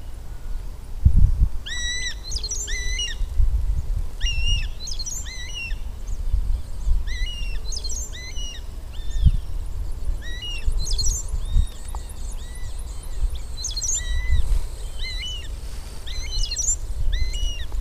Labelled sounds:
Long-winged Harrier (Circus buffoni)